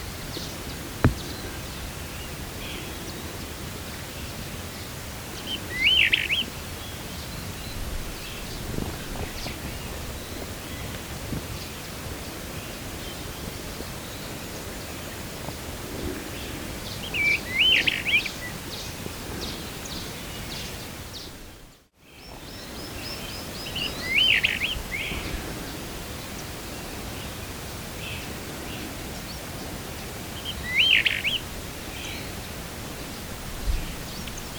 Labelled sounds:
Highland Elaenia (Elaenia obscura)
- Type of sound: dawn song